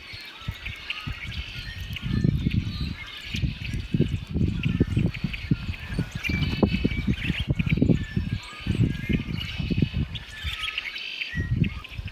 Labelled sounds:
Pine Grosbeak (Pinicola enucleator)
- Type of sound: call